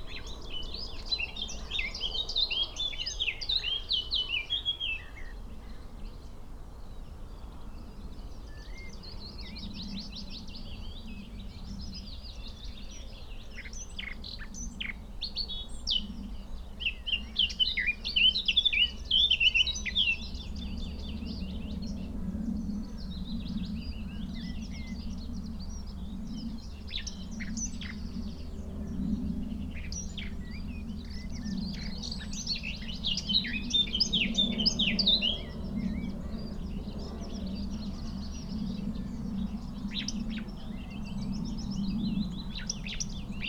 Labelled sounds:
Eurasian Blackcap (Sylvia atricapilla)
- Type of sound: song